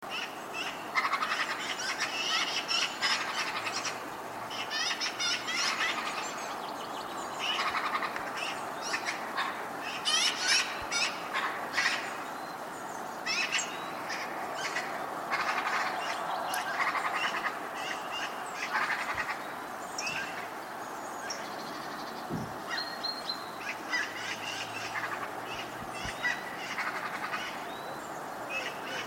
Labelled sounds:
Eurasian Magpie (Pica pica)
- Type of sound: begging call, call, song
- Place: Laajakallio, Kirkkonummi, Uusimaa, Finland
- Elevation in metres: 30
- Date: 2015-07-03 05:36
- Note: Family